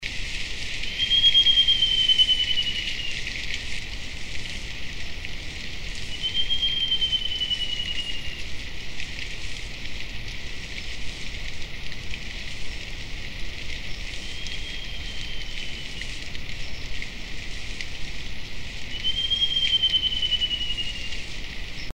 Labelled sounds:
Slaty-crowned Antpitta (Grallaricula nana)
- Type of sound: song
- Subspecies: nana
- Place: Entre La Romelia y El Planchon (PNN Munchique), Charguayaco, Vereda La Romelia, Mpio El Tambo, Cauca, Colombia
- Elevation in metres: 2300
- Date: 2000-09-27